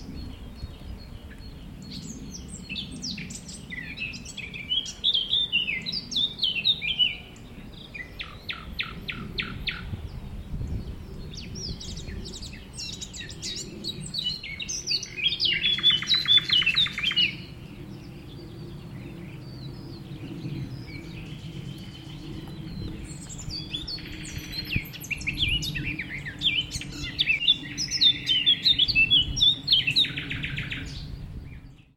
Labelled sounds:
Eurasian Blackcap (Sylvia atricapilla)
- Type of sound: song